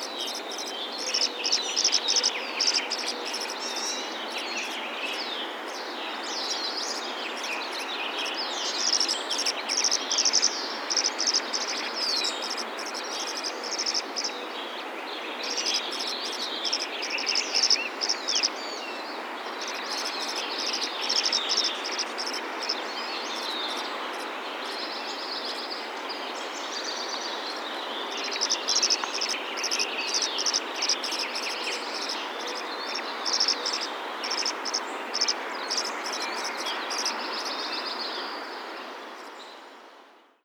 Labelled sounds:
Tree Swallow (Tachycineta bicolor)
- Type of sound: song